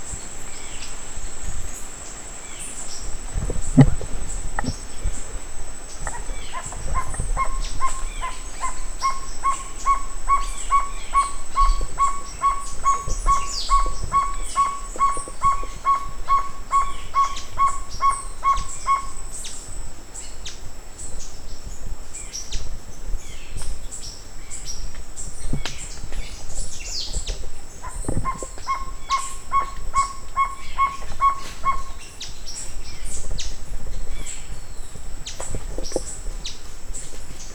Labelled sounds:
Ferruginous Pygmy Owl (Glaucidium brasilianum)
- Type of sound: song